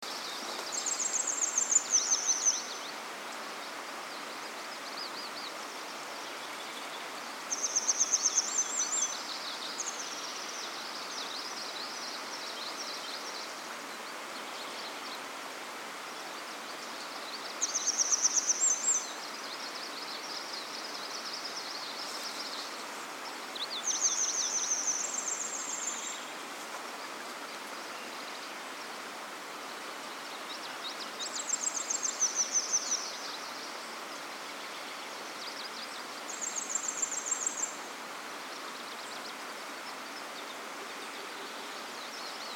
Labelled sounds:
Grey Wagtail (Motacilla cinerea)
- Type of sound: song
- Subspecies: cinerea
- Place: Vaninskiy rayon, Khabarovsk Krai, Russian Federation
- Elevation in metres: 50
- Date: 2013-06-14 07:00